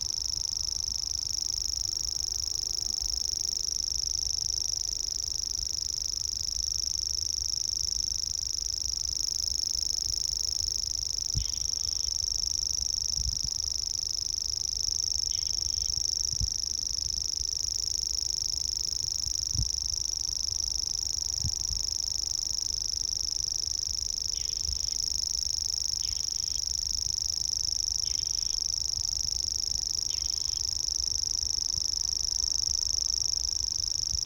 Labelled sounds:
Common Grasshopper Warbler (Locustella naevia)
- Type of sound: song